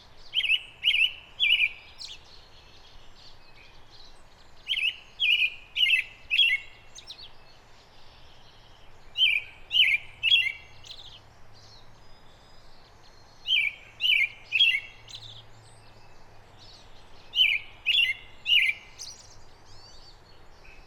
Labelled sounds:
American Robin (Turdus migratorius)
- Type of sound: song